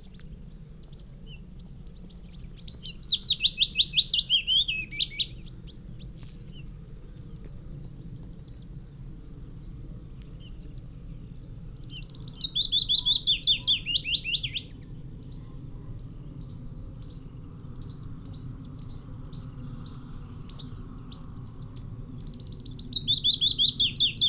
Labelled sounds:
Willow Warbler (Phylloscopus trochilus)
- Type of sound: song